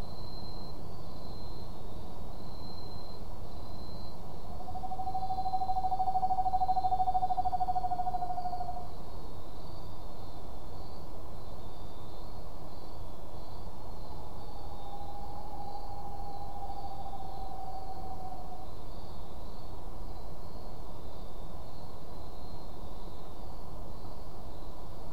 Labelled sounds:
Foothill Screech Owl (Megascops roraimae)